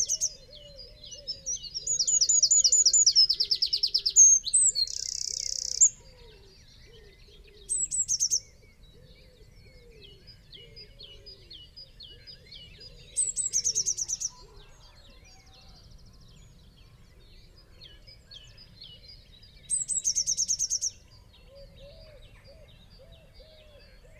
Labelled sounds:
Eurasian Wren (Troglodytes troglodytes)
- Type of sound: song